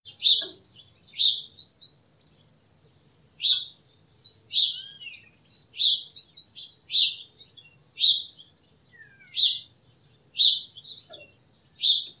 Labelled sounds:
House Sparrow (Passer domesticus)
- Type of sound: call
- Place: Cuenca Alta del Manzanares (near Soto del Real), Madrid, Comunidad de Madrid, Spain
- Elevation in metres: 950
- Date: 2020-04-14 16:31